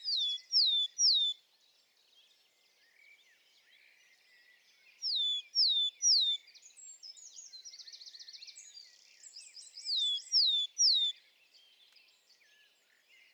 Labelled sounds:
Willow Tit (Poecile montanus)
- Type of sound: song